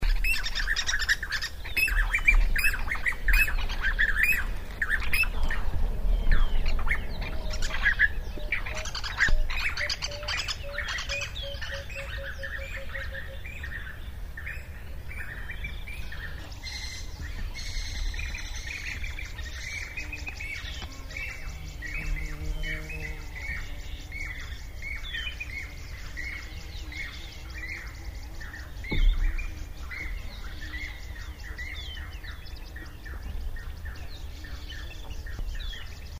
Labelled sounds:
Jacobin Cuckoo (Clamator jacobinus)
- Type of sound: call
- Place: Entabeni Biosphere Reserve, South Africa
- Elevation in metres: 1282
- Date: 2010-01-13 06:30